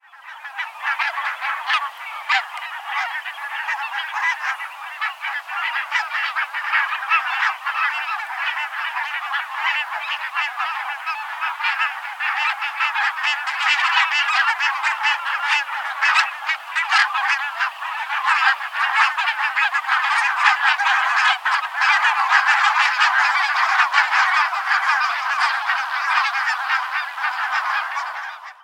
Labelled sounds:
Barnacle Goose (Branta leucopsis)
- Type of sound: call
- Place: Helmsand, Elpersbüttel, Dithmarschen, Germany
- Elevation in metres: 0
- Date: 2011-04-20